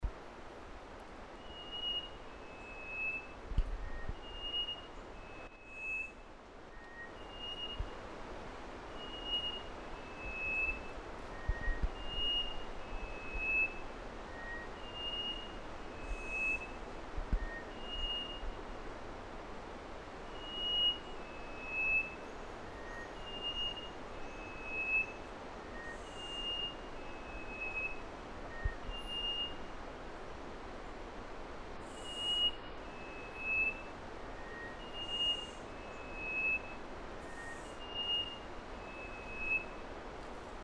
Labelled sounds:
Chestnut-breasted Wren (Cyphorhinus thoracicus)
- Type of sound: song
- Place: Clarita Botero, Ibagué, Tolima, Colombia
- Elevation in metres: 1600
- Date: 2008-12-03 11:00